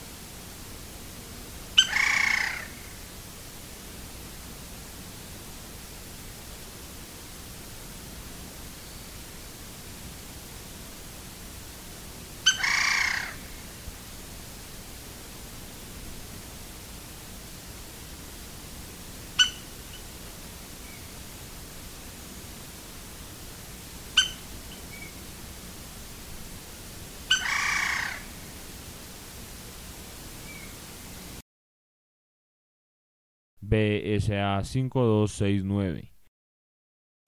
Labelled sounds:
Lineated Woodpecker (Dryocopus lineatus)